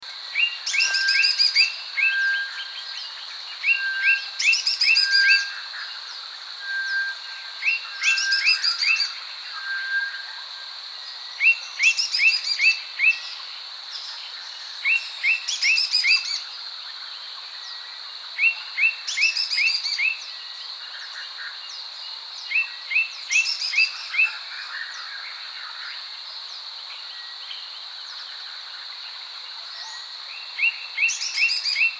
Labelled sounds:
Long-billed Forest Warbler (Artisornis moreaui)
- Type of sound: call
- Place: Amani Mountain Reserve, Tanga, Tanzania
- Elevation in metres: 1100
- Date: 2017-10-16 09:27
- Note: Probably same bird as XC429864